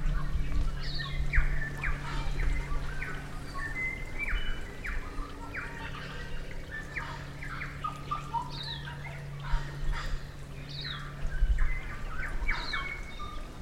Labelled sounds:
New Zealand Bellbird (Anthornis melanura)
- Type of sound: song